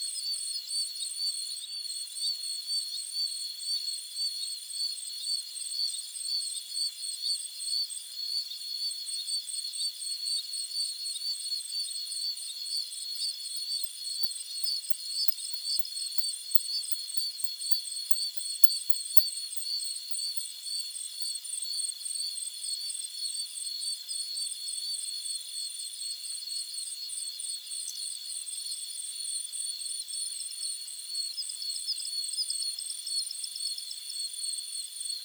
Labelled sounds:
Standard-winged Nightjar (Caprimulgus longipennis)